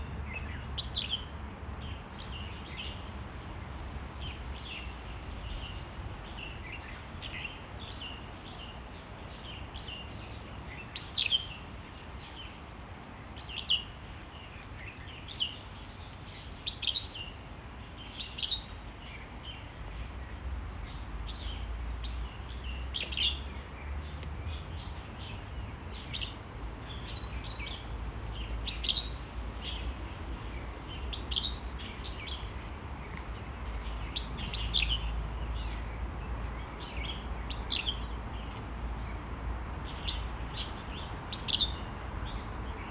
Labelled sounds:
Red-whiskered Bulbul (Pycnonotus jocosus)
- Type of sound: call
- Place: Wuyuanhe National Wetland Park, Haikou, Hainan, China
- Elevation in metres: 10
- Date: 2023-11-22 12:00